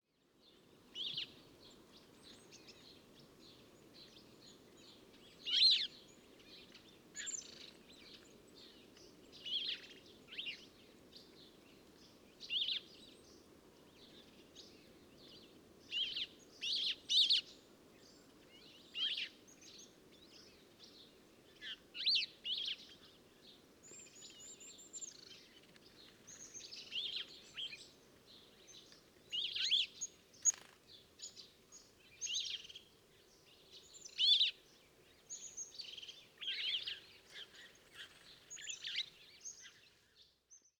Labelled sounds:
Rock Sparrow (Petronia petronia)
- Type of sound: call
- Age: adult
- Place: Tierras de Cantalejo y Santa María la Real de Nieva (near Martín Muñoz de las Posadas), Segovia, Castile and León, Spain
- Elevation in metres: 900
- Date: 2022-04-05 13:00
- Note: Flock of birds perched on a Pinus pinaster. Habitat: little Pinus forest